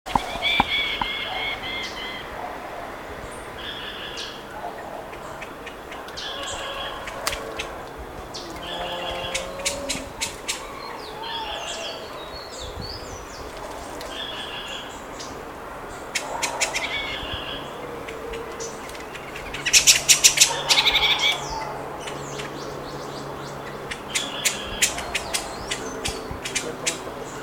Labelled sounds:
Red-crowned Ant Tanager (Habia rubica)
- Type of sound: song
- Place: Foz do Iguaçu, Foz do Iguaçu, Paraná, Brazil
- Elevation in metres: 180
- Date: 2021-05-30 07:45